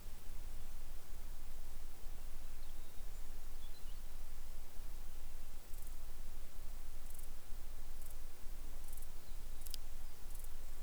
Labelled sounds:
Stauroderus scalaris
- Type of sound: calling song
- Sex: male
- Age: adult
- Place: Espot, Spain
- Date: 2009-07-15 14:22